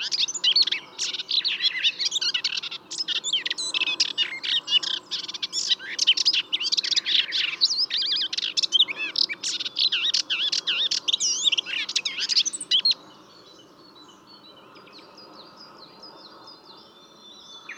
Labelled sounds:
Melodious Warbler (Hippolais polyglotta)
- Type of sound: song